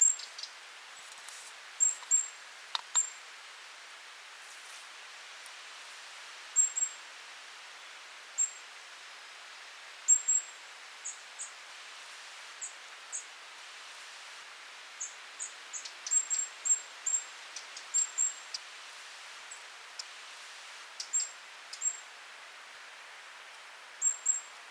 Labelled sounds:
Common Firecrest (Regulus ignicapilla)
- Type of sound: call
- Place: Gedser, Kroghage, Denmark
- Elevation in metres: 10
- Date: 2017-10-29 16:26